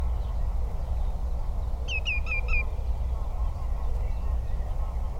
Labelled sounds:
Common Greenshank (Tringa nebularia)
- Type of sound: flight call
- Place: Rekken, Berkelland, Gelderland, Netherlands
- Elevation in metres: 20
- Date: 2023-04-27 07:30